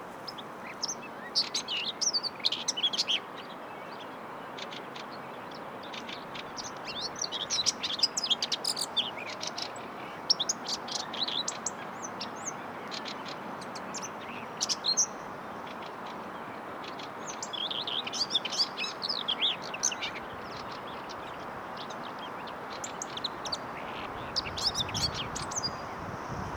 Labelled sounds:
Common Whitethroat (Curruca communis)
- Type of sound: song